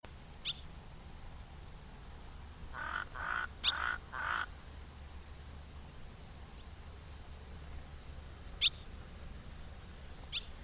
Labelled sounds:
Barn Swallow (Hirundo rustica)
- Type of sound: flight call
- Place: Dhofar Governorate, Oman
- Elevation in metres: 130
- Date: 2023-10-28 07:00
- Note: HPF 500Hz -6dB, +12 dB